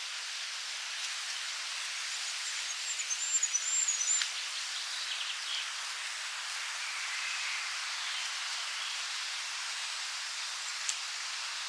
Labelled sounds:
Goldcrest (Regulus regulus)
- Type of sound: song